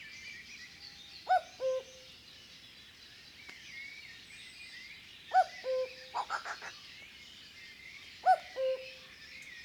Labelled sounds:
Common Cuckoo (Cuculus canorus)
- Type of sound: call, song
- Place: Genêts, Manche, Normandie, France
- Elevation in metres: 10
- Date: 2023-05-19 06:00